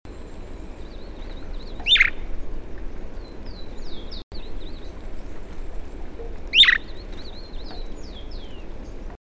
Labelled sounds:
Small-headed Elaenia (Elaenia sordida)
- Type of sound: call
- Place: Itatiaia National Park. Agulhas Negras road, Brazil
- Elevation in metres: 2100
- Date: 2008-11-14 07:19
- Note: Brejo da Lapa. Single bird perched for some time on a small tree at the edge of a thicket in an open area. 60 secs excised between the two vocalizations